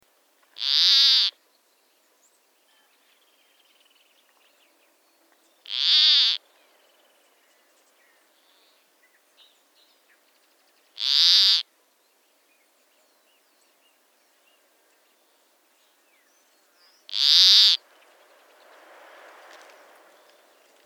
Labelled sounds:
Peruvian Plantcutter (Phytotoma raimondii)
- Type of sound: call
- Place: Rafan, Lambayeque, Peru
- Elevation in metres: 600
- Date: 2010-01-17 07:30
- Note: from a female bird